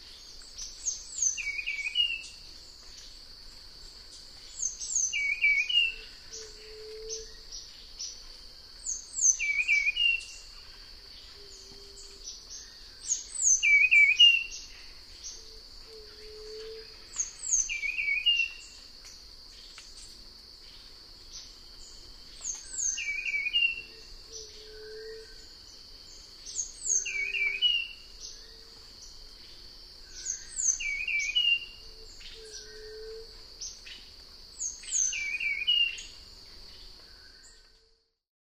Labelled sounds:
White-breasted Wood Wren (Henicorhina leucosticta)
- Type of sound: song